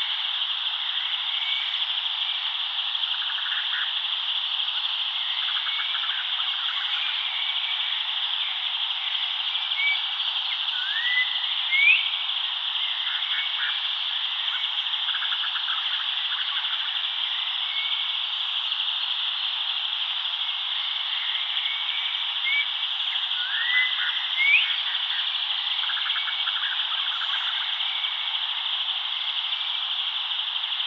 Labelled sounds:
Tanzanian Illadopsis (Illadopsis distans)